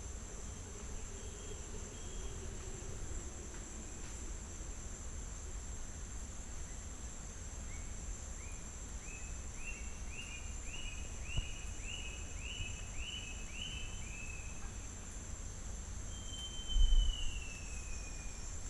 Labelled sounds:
Great Jacamar (Jacamerops aureus)
- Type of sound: song